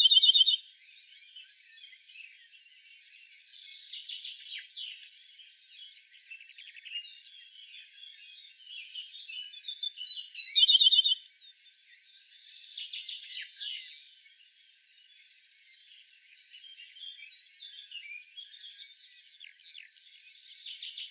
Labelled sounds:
Ortolan Bunting (Emberiza hortulana)
- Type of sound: song